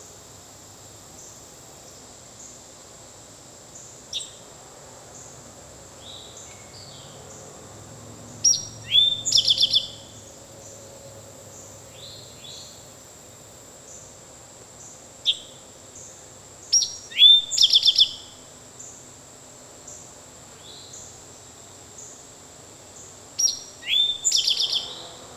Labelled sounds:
Eastern Towhee (Pipilo erythrophthalmus)
- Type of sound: song